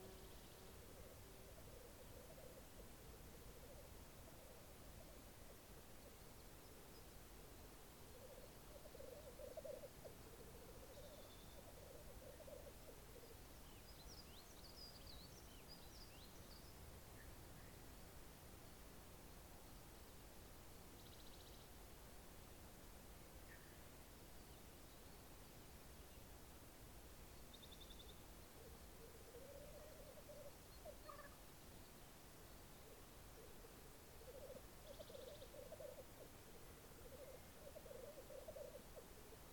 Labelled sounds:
Black Grouse (Lyrurus tetrix)
- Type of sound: song